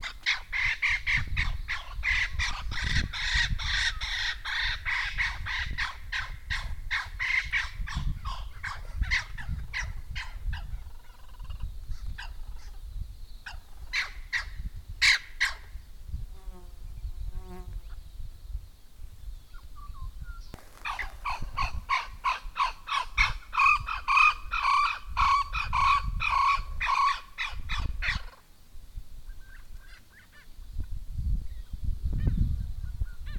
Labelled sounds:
Blue-winged Kookaburra (Dacelo leachii)
- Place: Broome Bird Observatory - Malurus Trail, Shire of Broome, Western Australia, Australia
- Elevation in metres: 10
- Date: 2022-04-20 07:30